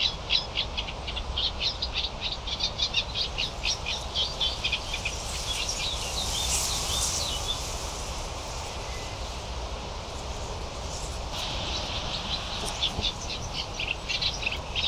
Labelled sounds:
Eurasian Reed Warbler (Acrocephalus scirpaceus)
- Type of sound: song